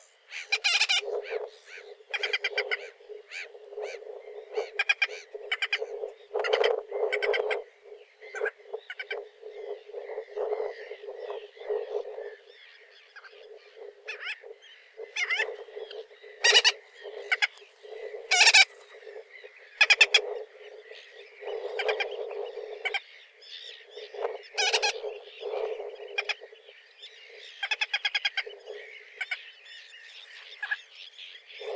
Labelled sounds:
Gull-billed Tern (Gelochelidon nilotica)